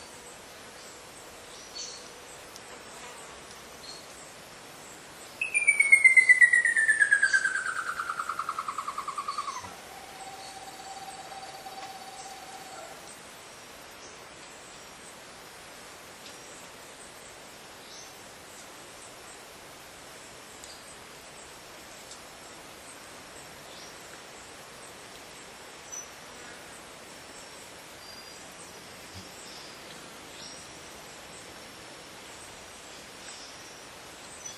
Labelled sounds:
Slaty Bristlefront (Merulaxis ater)